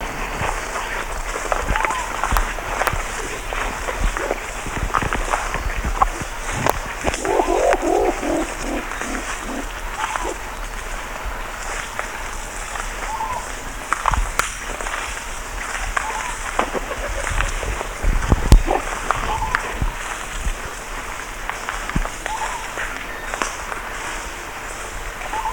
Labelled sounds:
Green Imperial Pigeon (Ducula aenea)
- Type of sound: call
- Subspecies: polia
- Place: Komodo Island National Park, Loh Liang, Indonesia
- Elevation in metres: 20
- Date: 1997-08-08